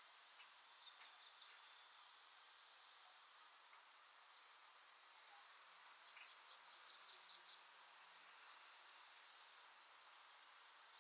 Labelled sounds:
Pallas's Grasshopper Warbler (Helopsaltes certhiola)
- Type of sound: song